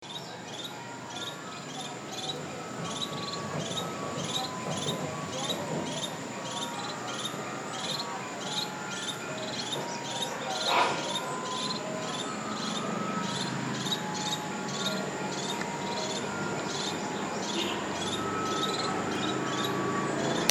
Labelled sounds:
White-rumped Munia (Lonchura striata)
- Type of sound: call
- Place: Ratnapura, Ratnapura, Sabaragamuwa Province, Sri Lanka
- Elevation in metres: 50
- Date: 2021-06-12 11:00